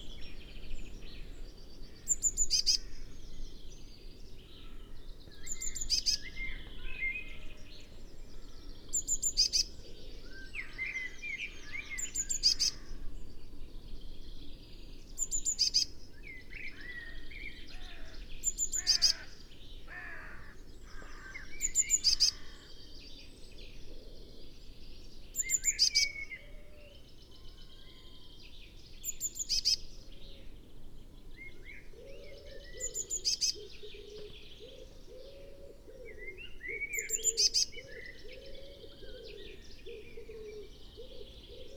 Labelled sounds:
Eurasian Blue Tit (Cyanistes caeruleus)
- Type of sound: call